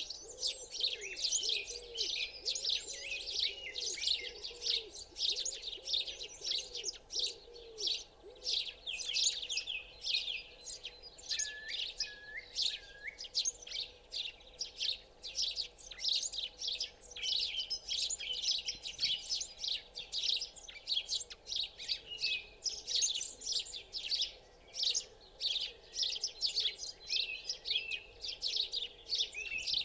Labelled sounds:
House Sparrow (Passer domesticus)
- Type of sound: call